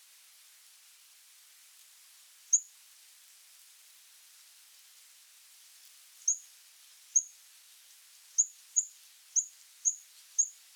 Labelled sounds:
Ashy-throated Warbler (Phylloscopus maculipennis)
- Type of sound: call